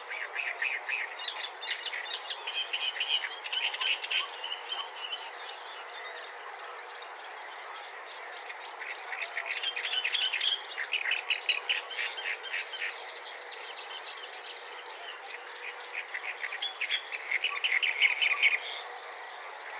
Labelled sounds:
Zitting Cisticola (Cisticola juncidis)
- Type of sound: song